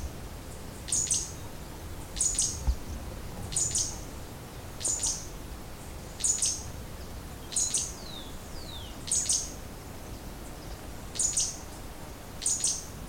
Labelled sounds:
Lesser Violetear (Colibri cyanotus)
- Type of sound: song